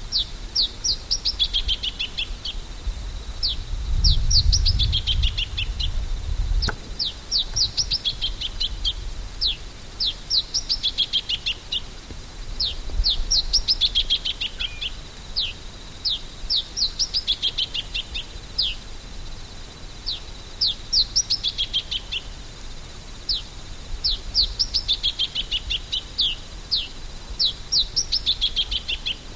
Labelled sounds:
Southern Yellowthroat (Geothlypis velata)